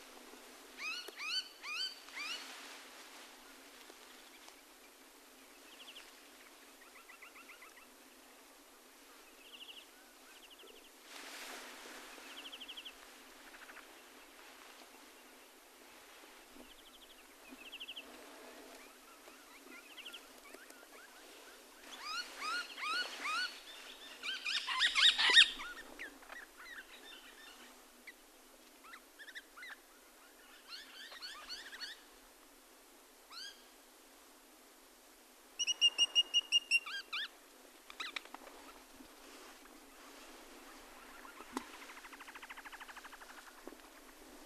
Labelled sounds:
Black-eared Miner (Manorina melanotis)
- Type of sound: call